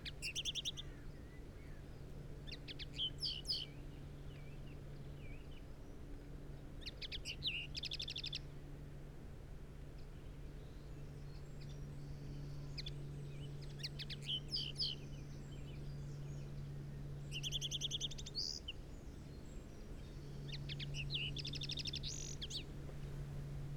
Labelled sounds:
Common Linnet (Linaria cannabina)
- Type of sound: song